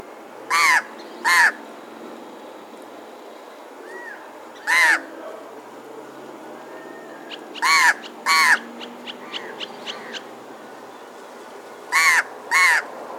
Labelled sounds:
Sinaloa Crow (Corvus sinaloae)
- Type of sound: call
- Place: La Noria Road, Sinaloa, Mexico
- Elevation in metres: 50
- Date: 2005-03-25 06:00
- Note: One of several call types